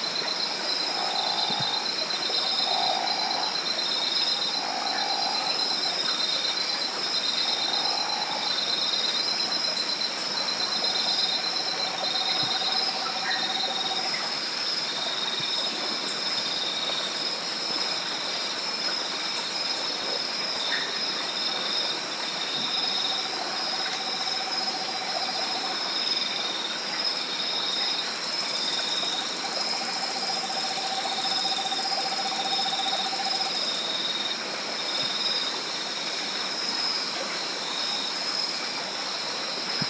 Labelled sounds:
Black-capped Screech Owl (Megascops atricapilla)
- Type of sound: song